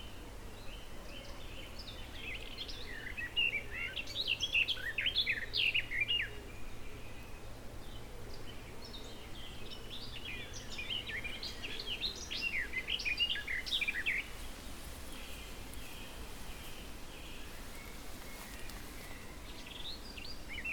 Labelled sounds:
Garden Warbler (Sylvia borin)
- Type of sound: song